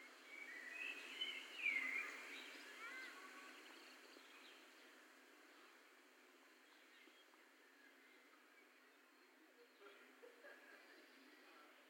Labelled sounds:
Common Blackbird (Turdus merula)